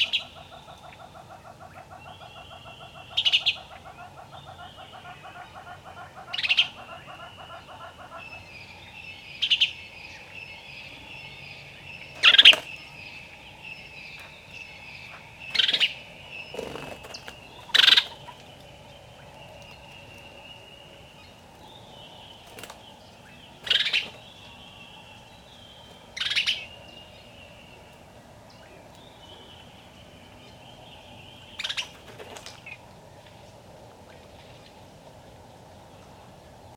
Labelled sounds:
Southern Grey-headed Sparrow (Passer diffusus)
- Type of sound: call